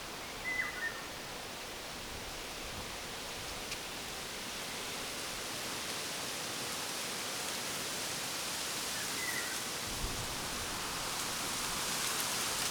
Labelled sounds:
Eurasian Golden Oriole (Oriolus oriolus)
- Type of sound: song